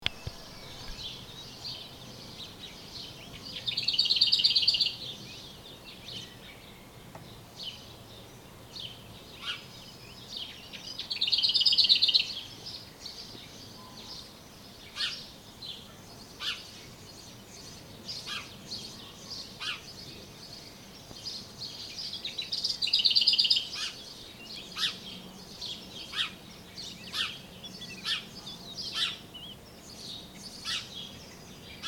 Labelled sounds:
House Sparrow (Passer domesticus)
- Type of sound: call
- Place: Gmina Trzebinia, Chrzanów County, Lesser Poland Voivodeship, Poland
- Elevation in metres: 420
- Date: 2014-04-29 07:00